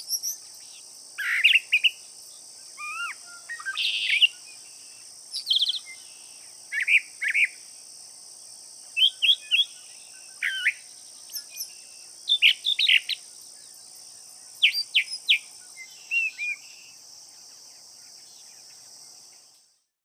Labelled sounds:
Brown Thrasher (Toxostoma rufum)
- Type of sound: song